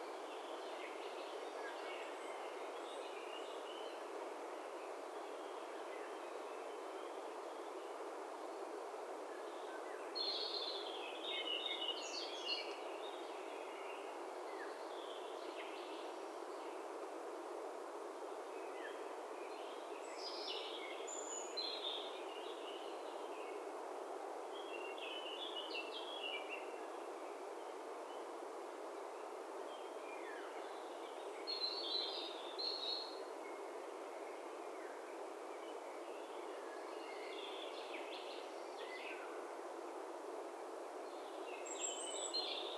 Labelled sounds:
European Robin (Erithacus rubecula)
- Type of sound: song